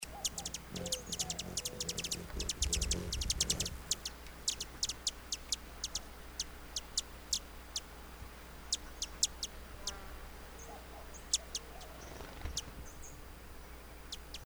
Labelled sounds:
Broad-tailed Hummingbird (Selasphorus platycercus)
- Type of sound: call
- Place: Portal, Arizona, United States
- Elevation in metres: 1400
- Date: 2013-04-19 16:45
- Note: Calls of two females around a feeder